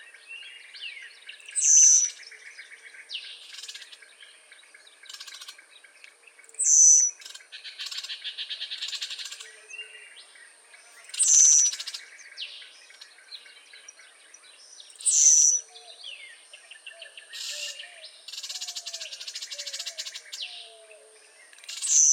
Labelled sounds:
Blue-black Grassquit (Volatinia jacarina)
- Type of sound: song